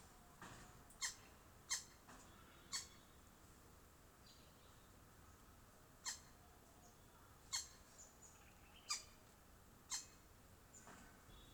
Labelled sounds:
Green Wood Hoopoe (Phoeniculus purpureus)